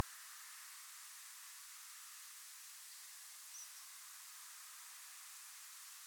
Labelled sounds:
Tree Pipit (Anthus trivialis)
- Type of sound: flight call
- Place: Maarn, Utrechtse Heuvelrug, Utrecht, Netherlands
- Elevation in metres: 10
- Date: 2018-08-29 03:30